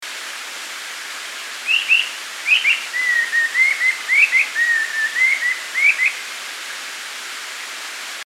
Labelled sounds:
Greater Necklaced Laughingthrush (Pterorhinus pectoralis)
- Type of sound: song
- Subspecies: picticollis
- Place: near Jianning Sanming, Fujian China, China
- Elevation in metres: 900
- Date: 2016-05-11 08:00